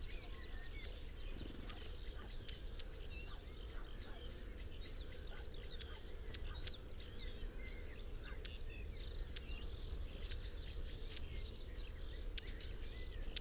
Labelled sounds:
Long-tailed Tit (Aegithalos caudatus)
- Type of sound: call